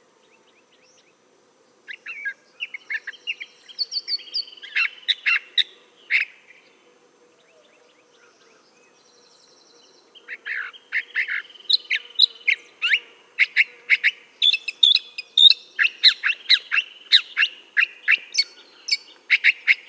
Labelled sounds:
California Thrasher (Toxostoma redivivum)
- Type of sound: song